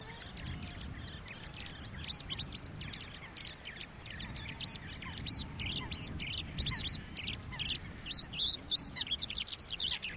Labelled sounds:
Asian Short-toed Lark (Alaudala cheleensis)
- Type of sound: song
- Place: Bayankhongor, Mongolia
- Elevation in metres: 1200
- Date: 2017-05-25 09:00